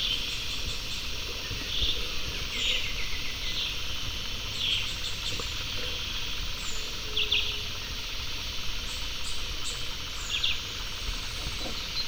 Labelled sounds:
Black-and-white Hawk-Eagle (Spizaetus melanoleucus)
- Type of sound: song